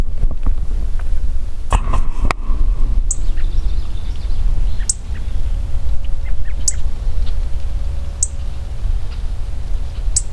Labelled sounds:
Common Yellowthroat (Geothlypis trichas)
- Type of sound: call
- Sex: female
- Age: adult
- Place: Escanaba, Delta County, Michigan, United States
- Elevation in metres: 180
- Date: 2023-07-25 08:30
- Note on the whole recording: Unmodified recording of a female Common Yellowthroat with large insect in bill (photo on Flickr). At end of the recording, she flew to another bush, probably where juvenile was waiting. Sunny, temp. in 60s